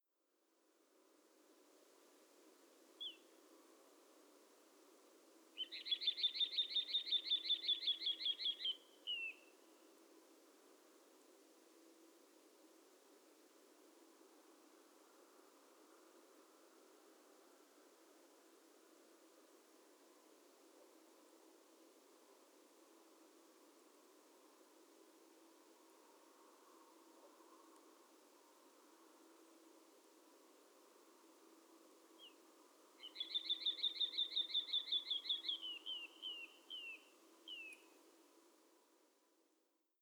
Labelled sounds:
Little Ringed Plover (Charadrius dubius)
- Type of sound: call
- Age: adult
- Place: Niehorster Heide (near Gütersloh), Detmold, Nordrhein-Westfalen, Germany
- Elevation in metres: 80
- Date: 2021-04-01 00:45
- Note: Nocturnal calls of a seemingly stationary individual in a potential breeding habitat. (Filters: Highpass 300 Hz 48db, Fade in, fade out)